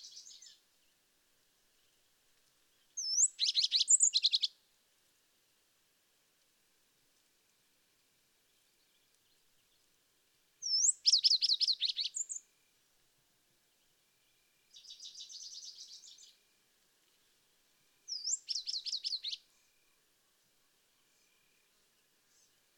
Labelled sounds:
Oaxaca Sparrow (Aimophila notosticta)
- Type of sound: song